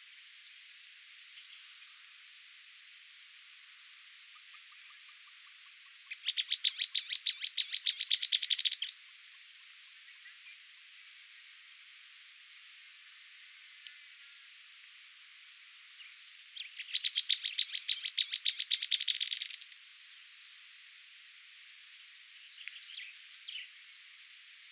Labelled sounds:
Dusky-tailed Canastero (Pseudasthenes humicola)
- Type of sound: song